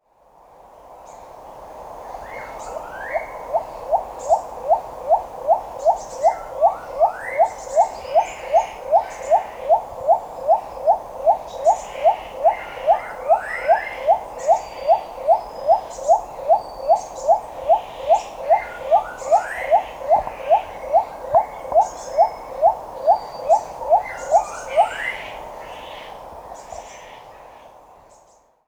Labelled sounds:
Little Cuckoo-Dove (Macropygia ruficeps)
- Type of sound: song
- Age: adult
- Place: High Pines, Fraser's Hill, Pahang, Malaysia
- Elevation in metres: 1300
- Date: 2022-06-15 17:25